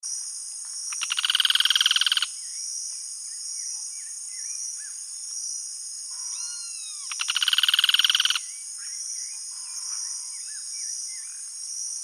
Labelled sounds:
Yellow-chinned Spinetail (Certhiaxis cinnamomeus)
- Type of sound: song
- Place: Reserva Ecológica de Guapi Açu (REGUA), RJ, Brazil
- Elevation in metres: 30
- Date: 2015-10-29 17:00